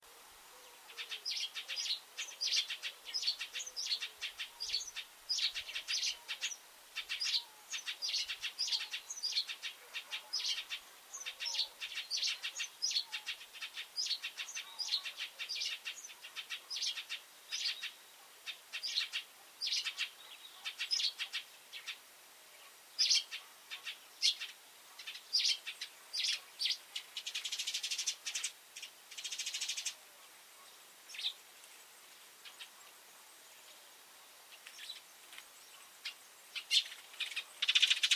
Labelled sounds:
Eurasian Tree Sparrow (Passer montanus)
- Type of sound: song
- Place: Fontenebro, Collado Villalba, Madrid, Spain
- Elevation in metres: 980
- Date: 2009-03-30 10:00